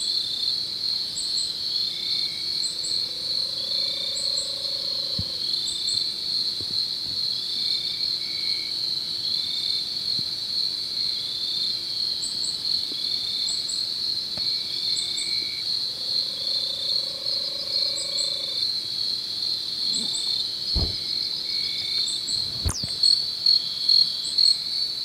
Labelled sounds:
West Peruvian Screech Owl (Megascops roboratus)
- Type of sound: song